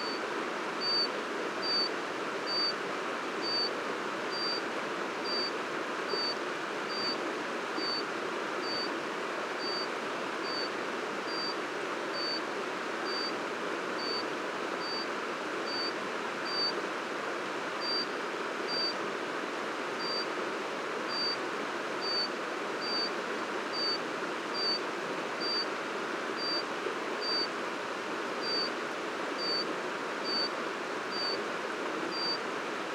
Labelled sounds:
Plumbeous Water Redstart (Phoenicurus fuliginosus)
- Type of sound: call